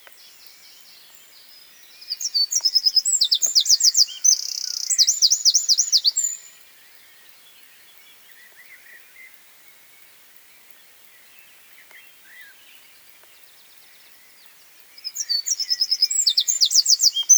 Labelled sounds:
Eurasian Wren (Troglodytes troglodytes)
- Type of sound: song